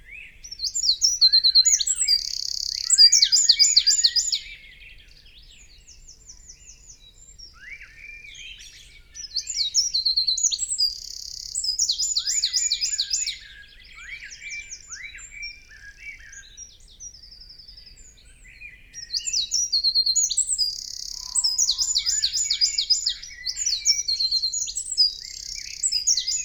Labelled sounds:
Eurasian Wren (Troglodytes troglodytes)
- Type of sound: song